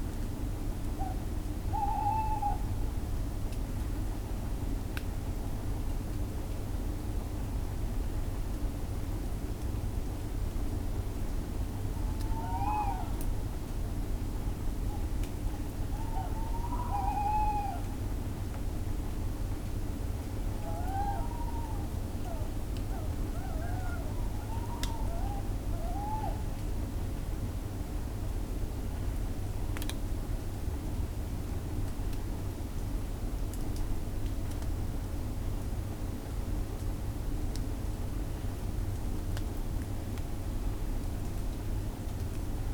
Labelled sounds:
Tawny Owl (Strix aluco)
- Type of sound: call